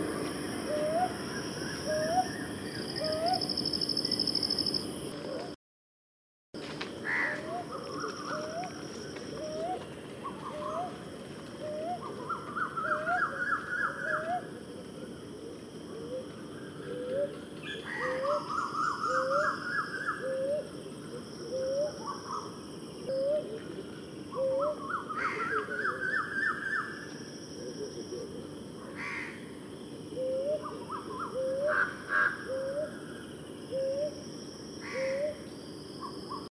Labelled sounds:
Brown Hawk-Owl (Ninox scutulata)
- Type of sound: call